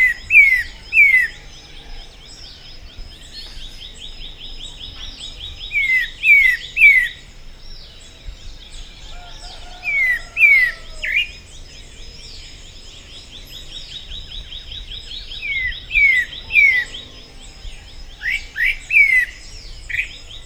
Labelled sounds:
Pale-breasted Thrush (Turdus leucomelas)
- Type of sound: song